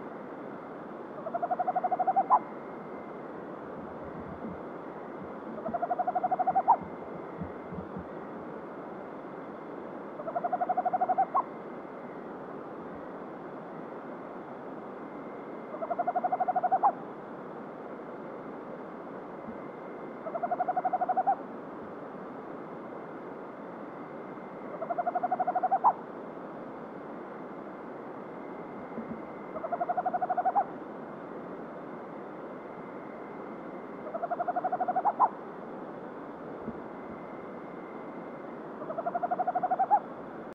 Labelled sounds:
Tropical Screech Owl (Megascops choliba)